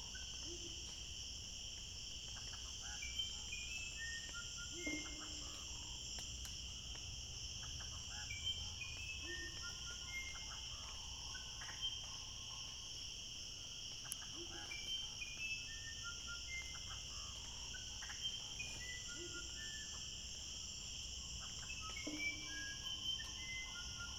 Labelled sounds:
Musician Wren (Cyphorhinus arada)
- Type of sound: song